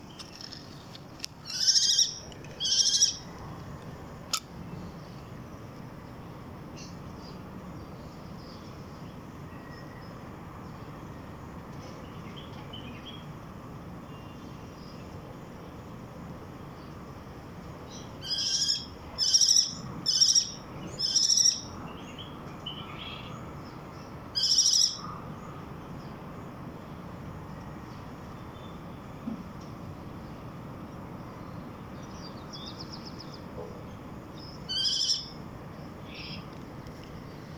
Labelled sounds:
Common Kestrel (Falco tinnunculus)
- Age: adult
- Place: Gwarinpa Estate, Abuja, Federal Capital Territory, Nigeria
- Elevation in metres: 460
- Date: 2020-12-22 07:00